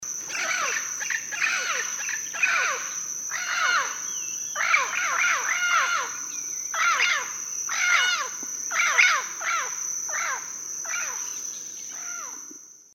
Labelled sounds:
Turquoise-fronted Amazon (Amazona aestiva)
- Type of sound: flight call
- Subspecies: xanthopteryx
- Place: Aquidauana, MS. Fazenda Aguapé, Brazil
- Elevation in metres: 128
- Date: 2004-07-16 07:49
- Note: Pasture in cerrado. Pair